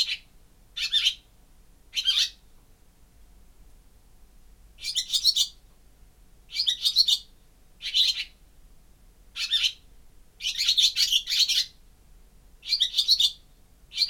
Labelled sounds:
Barn Swallow (Hirundo rustica)
- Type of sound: call